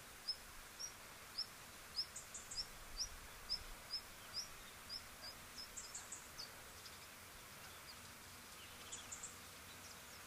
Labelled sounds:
Black Redstart (Phoenicurus ochruros)